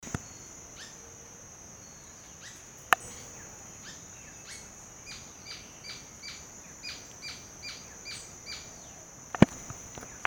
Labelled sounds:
Ochre-bellied Flycatcher (Mionectes oleagineus)
- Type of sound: song
- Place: Monte Carmelo, Trujillo, Venezuela
- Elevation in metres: 1100
- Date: 2018-03-19 12:34
- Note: Ubicado en bosque humedo y que al g rabar su canto y colocarle el playback se puso muy activo